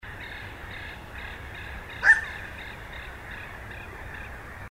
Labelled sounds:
Black-crowned Night Heron (Nycticorax nycticorax)
- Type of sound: call
- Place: P520 - Ruta T-350 / Cbña. Puerto Pelícano, Valdivia, Los Ríos, Chile
- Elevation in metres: 0
- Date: 2020-09-13 20:00
- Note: Huairavo